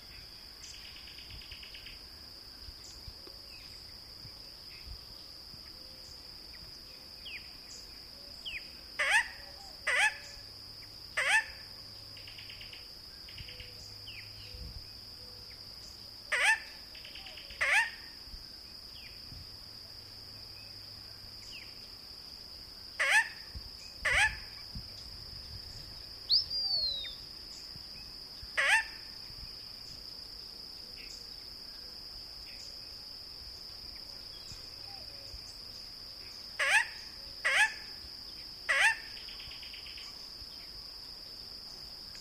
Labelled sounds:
Cuban Green Woodpecker (Xiphidiopicus percussus)
- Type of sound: song